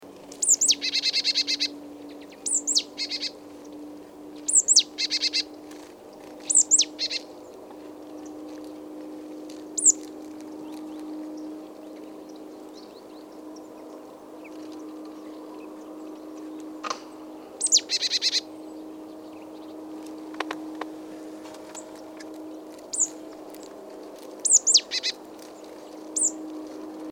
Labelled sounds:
Marsh Tit (Poecile palustris)
- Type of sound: call
- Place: Lappeenranta, Lappeenranta, South Karelia, Konnunsuo, Finland
- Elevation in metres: 50
- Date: 2018-10-28 15:55